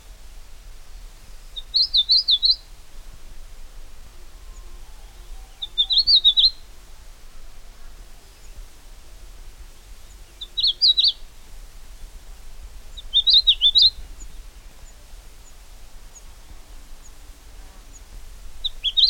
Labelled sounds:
Whistler's Warbler (Phylloscopus whistleri)
- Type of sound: song
- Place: Senchal Forest, Darjeeling, West Bengal, India
- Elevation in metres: 2500
- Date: 1989-05-15 10:20
- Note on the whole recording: One a few m up in tree, in stands of conifers along the road below the summit